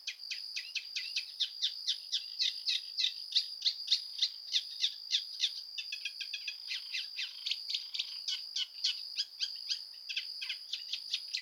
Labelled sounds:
Eurasian Reed Warbler (Acrocephalus scirpaceus)
- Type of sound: song